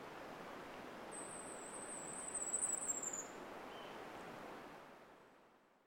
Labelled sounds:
Green-backed Firecrown (Sephanoides sephaniodes)
- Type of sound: flight call
- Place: Lago inferior, Cochamo, Llanquihue, Los Lagos, Chile
- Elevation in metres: 460
- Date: 2019-10-25 11:00